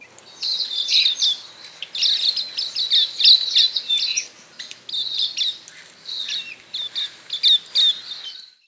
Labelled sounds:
Silvereye (Zosterops lateralis)
- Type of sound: call
- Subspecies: lateralis
- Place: Barren Grounds, New South Wales, Australia
- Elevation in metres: 600
- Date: 2017-07-17 10:00